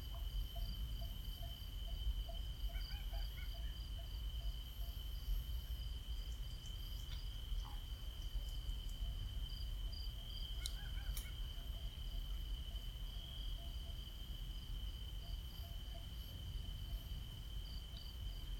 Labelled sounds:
Eurasian Eagle-Owl (Bubo bubo)
- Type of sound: call
- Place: Finca Suertetierra, Spain
- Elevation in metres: 110
- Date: 2020-09-18 04:00